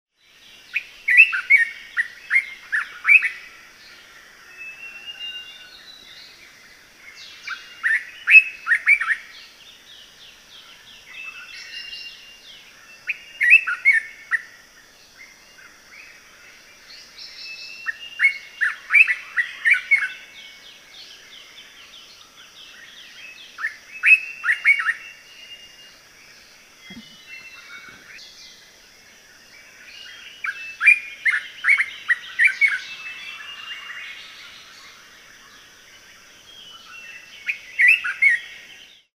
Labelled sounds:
Dark-capped Bulbul (Pycnonotus tricolor)
- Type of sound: song
- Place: KEEP Bandas, Kakamega Forest, Kenya
- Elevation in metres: 1625
- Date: 2012-02-28 6:50